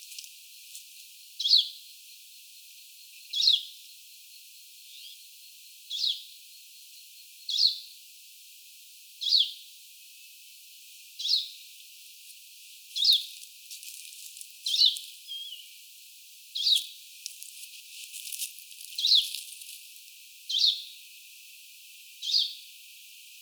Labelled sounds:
Painted Whitestart (Myioborus pictus)
- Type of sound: call